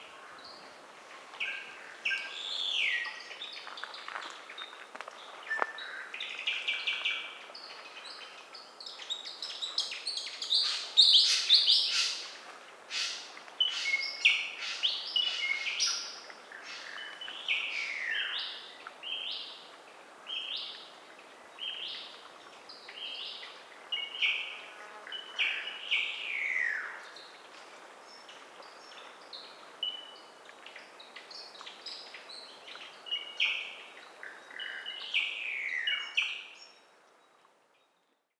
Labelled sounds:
Hair-crested Drongo (Dicrurus hottentottus)
- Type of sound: song